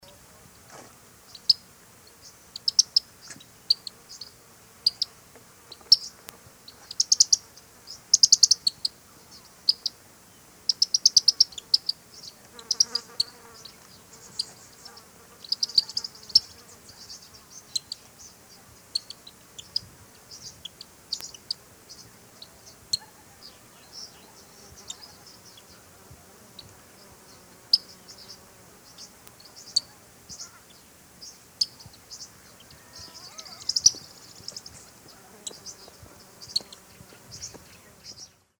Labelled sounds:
Snowy-throated Kingbird (Tyrannus niveigularis)
- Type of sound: call
- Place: Guayas: 3 km E Punta Blanca, Ecuador
- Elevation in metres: 20
- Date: 1993-04-23 17:40